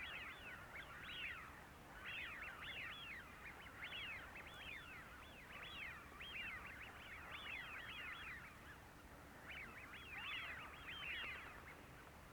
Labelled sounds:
Eurasian Wigeon (Mareca penelope)
- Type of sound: call